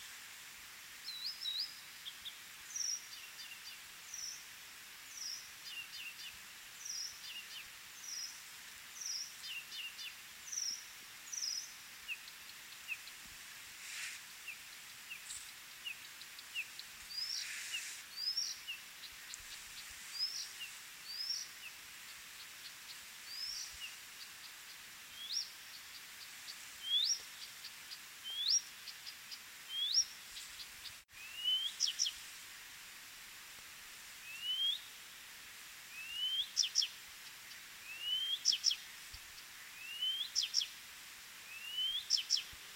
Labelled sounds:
Blyth's Reed Warbler (Acrocephalus dumetorum)
- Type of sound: song